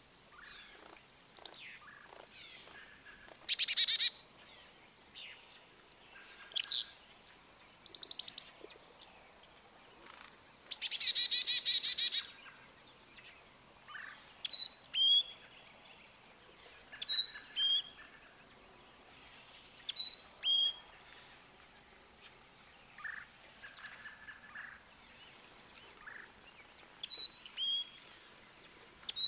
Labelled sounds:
Carolina Chickadee (Poecile carolinensis)